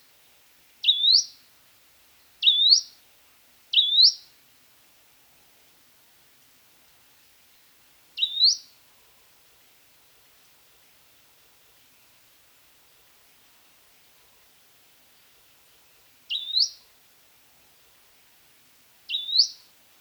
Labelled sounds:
Hutton's Vireo (Vireo huttoni)
- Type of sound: song